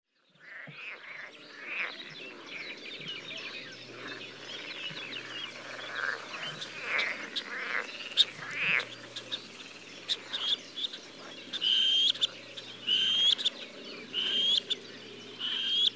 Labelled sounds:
Black-necked Grebe (Podiceps nigricollis)
- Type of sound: song
- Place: Mézières-en-Brenne, Indre, Centre, France
- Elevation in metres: 90
- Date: 1998-05-27